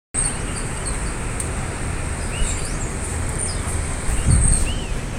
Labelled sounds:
Common Starling (Sturnus vulgaris)
- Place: Cooper Triangle (near New York), New York County, New York, United States
- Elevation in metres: 10
- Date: 2022-09-25 03:00